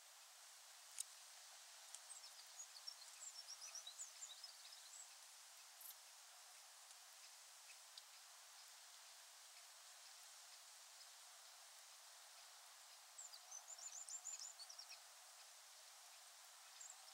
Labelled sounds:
Eurasian Wren (Troglodytes troglodytes)